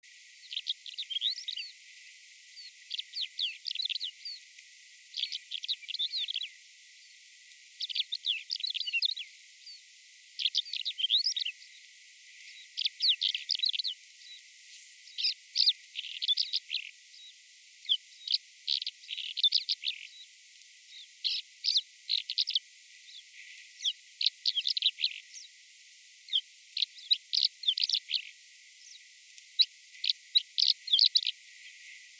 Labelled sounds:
Greater Short-toed Lark (Calandrella brachydactyla)
- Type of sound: song
- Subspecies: longipennis
- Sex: male
- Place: Torebay, Karmakshy District, Kyzylorda Province, Kazakhstan
- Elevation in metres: 100
- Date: 2014-04-30 13:00